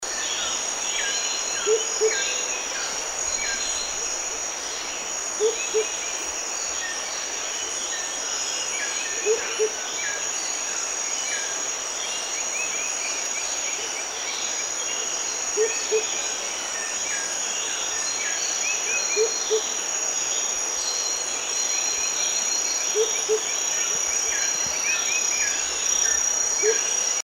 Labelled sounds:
Lesson's Motmot (Momotus lessonii)
- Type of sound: song
- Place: Bosque del Rio Tigre Lodge, Osa Peninsula, Costa Rica
- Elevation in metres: 130
- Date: 2014-01-20 08:30